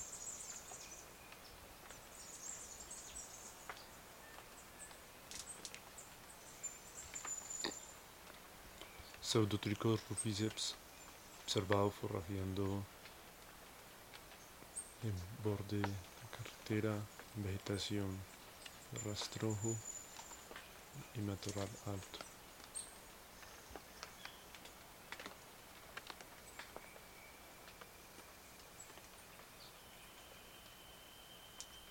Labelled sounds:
Rufous-headed Pygmy Tyrant (Pseudotriccus ruficeps)